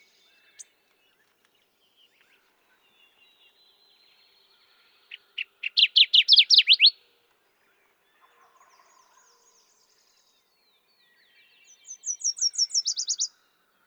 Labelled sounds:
Kirtland's Warbler (Setophaga kirtlandii)
- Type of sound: song